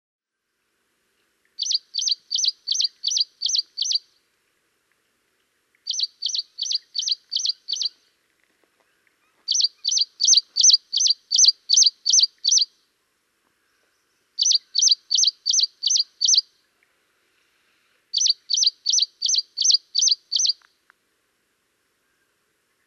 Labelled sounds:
Ashy Prinia (Prinia socialis)
- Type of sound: call, song
- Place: Pattipola area, Sri Lanka
- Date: 2016-03-24 11:30